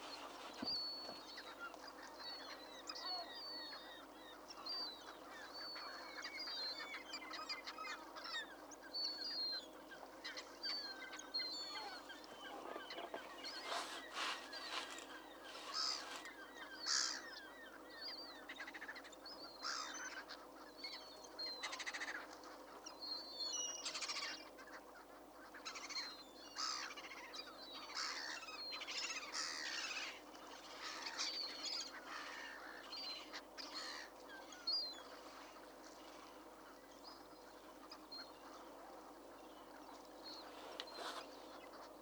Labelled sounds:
Glaucous Gull (Larus hyperboreus)